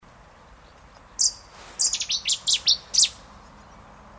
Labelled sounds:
Cetti's Warbler (Cettia cetti)
- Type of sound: song
- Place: Iseo, Province of Brescia, Lombardy, Italy
- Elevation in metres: 190
- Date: 2013-04-07 13:04